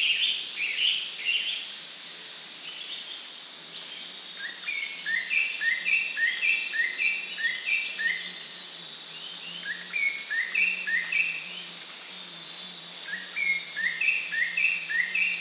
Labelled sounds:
Rufous-tailed Tailorbird (Orthotomus sericeus)
- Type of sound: song